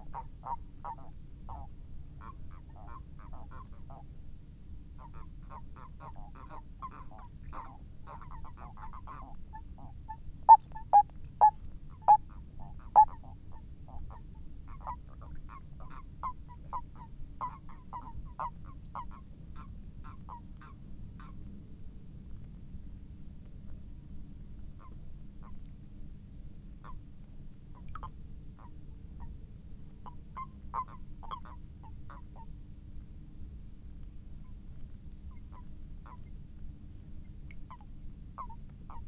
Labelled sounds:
Common Toad (Bufo bufo)
- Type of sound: advertisement call